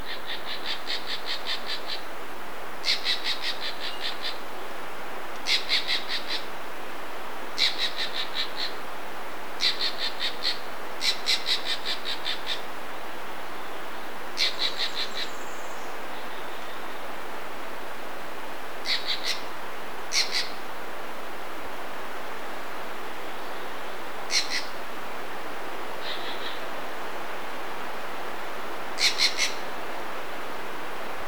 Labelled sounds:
Inca Jay (Cyanocorax yncas)
- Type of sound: song
- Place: Colombia Parque Regional Barbas-Bremen, Filandia, Quindio. Sector Barbas, Colombia
- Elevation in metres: 1800
- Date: 2007-11-18 08:20